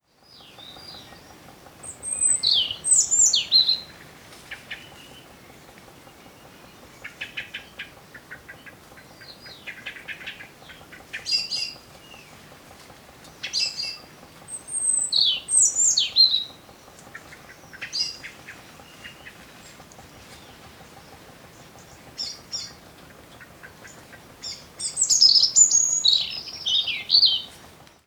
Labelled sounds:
European Robin (Erithacus rubecula)
- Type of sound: call, song
- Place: Santo Estêvão, Tavira, Faro, Portugal
- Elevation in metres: 10
- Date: 2019-12-06 17:38